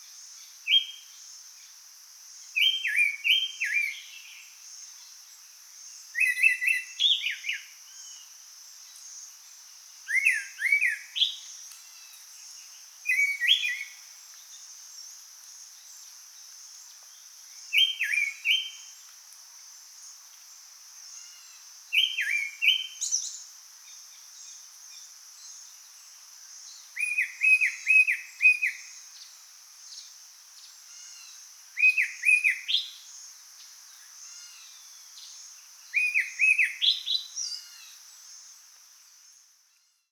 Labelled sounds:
Black-breasted Thrush (Turdus dissimilis)
- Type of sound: song